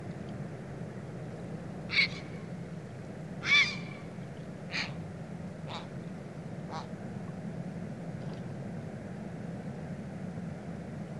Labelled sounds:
Grey Heron (Ardea cinerea)
- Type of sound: nocturnal flight call
- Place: Ballyvoge, Cork, County Cork, Ireland
- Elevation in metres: 50
- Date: 2022-04-17 02:00